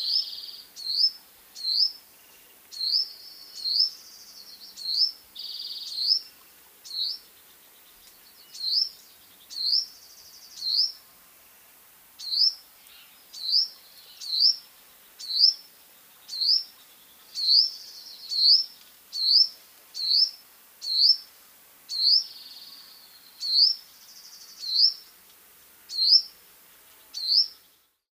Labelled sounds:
Hutton's Vireo (Vireo huttoni)